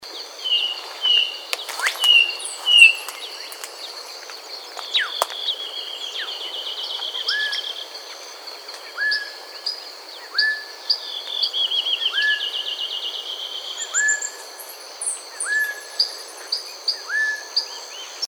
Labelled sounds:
White-headed Vanga (Artamella viridis)
- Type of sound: call
- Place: Vohiparara trail, Ranomafana NP, Fianarantsoa Prov., Madagascar
- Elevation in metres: 1200
- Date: 2007-11-22 07:30